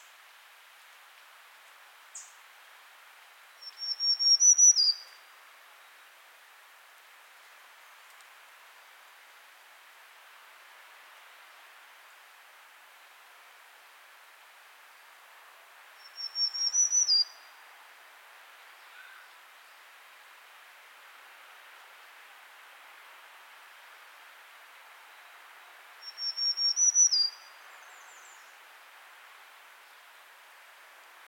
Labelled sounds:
Black-throated Green Warbler (Setophaga virens)
- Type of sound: song